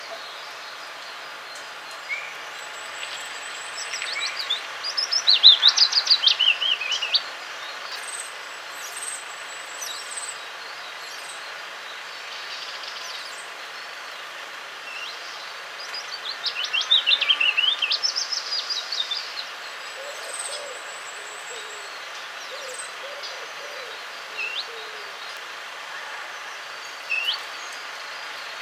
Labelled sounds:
Willow Warbler (Phylloscopus trochilus)
- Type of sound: call, song, trill
- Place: Montpellier, Hérault, Occitanie, France
- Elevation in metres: 40
- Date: 2024-04-04 08:20